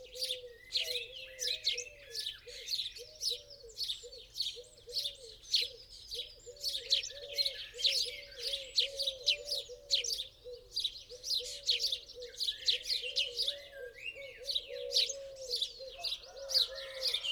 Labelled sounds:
House Sparrow (Passer domesticus)
- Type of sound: call